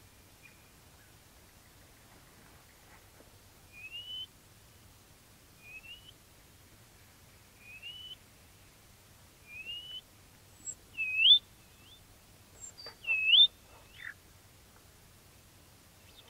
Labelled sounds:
Blyth's Reed Warbler (Acrocephalus dumetorum)